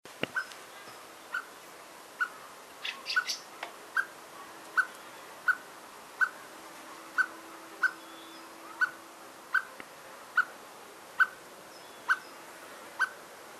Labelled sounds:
Common Blackbird (Turdus merula)
- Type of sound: alarm call
- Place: Castricum, Castricum, Noord-Holland, Netherlands
- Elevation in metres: 0
- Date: 2021-08-05 10:46